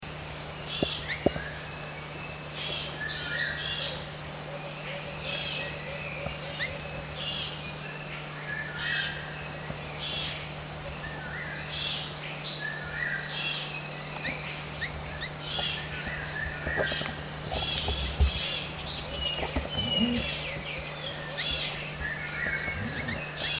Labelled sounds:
Golden-crowned Babbler (Sterrhoptilus dennistouni)
- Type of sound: call
- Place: Hamut Camp, Cagayan Province, Luzon, Philippines
- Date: 2007-03-26
- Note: Soft rising 'whip' calls of feeding bird